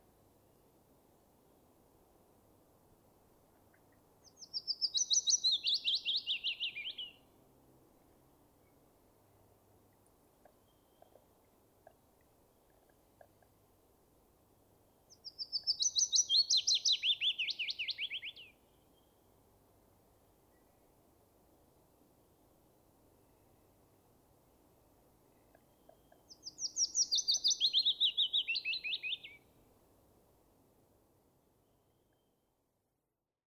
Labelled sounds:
Willow Warbler (Phylloscopus trochilus)
- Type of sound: song